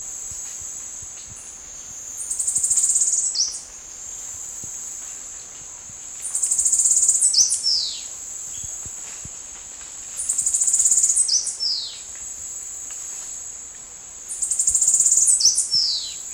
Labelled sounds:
Bananaquit (Coereba flaveola)
- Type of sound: song
- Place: Junglaven area, Amazonas, Venezuela
- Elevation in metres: 100
- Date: 1993-11-01
- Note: ID certainty 80%. (Archiv. tape 5 side B track 26 seq. A)